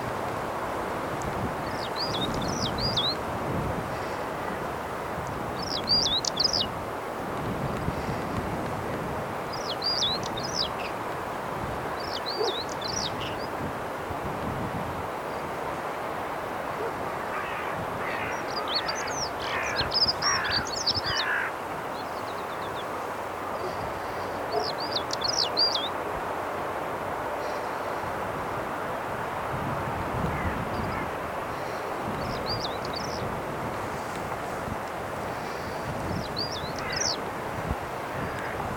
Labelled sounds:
European Stonechat (Saxicola rubicola)